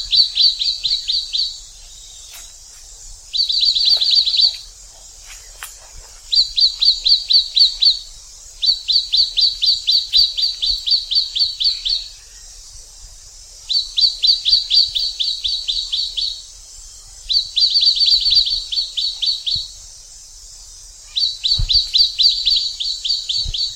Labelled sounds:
Black-headed Apalis (Apalis melanocephala)
- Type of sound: call